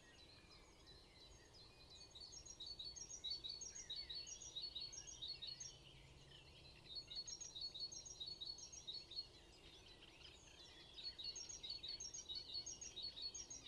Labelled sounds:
Cetti's Warbler (Cettia cetti)
- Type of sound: song